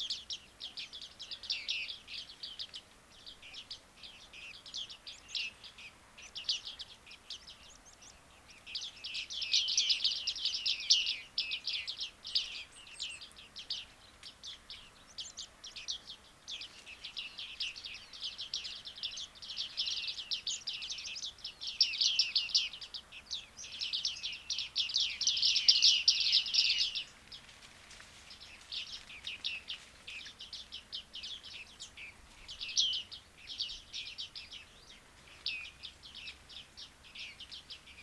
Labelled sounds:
Bearded Reedling (Panurus biarmicus)
- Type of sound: call